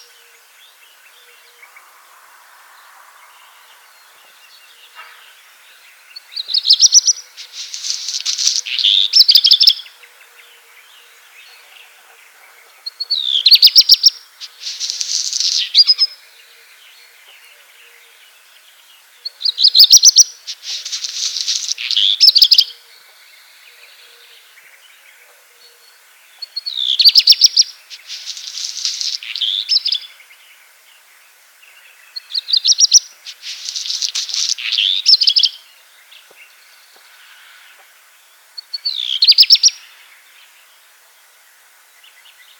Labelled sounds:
Black Redstart (Phoenicurus ochruros)
- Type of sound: song